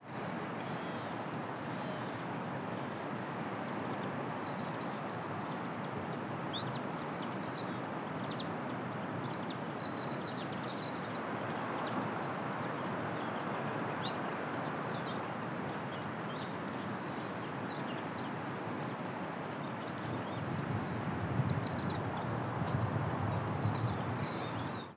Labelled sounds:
European Robin (Erithacus rubecula)
- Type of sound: call
- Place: Vila Nova de Cacela (near Tavira), Vila Real de Santo António, Faro, Portugal
- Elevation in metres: 0
- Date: 2019-10-27 07:34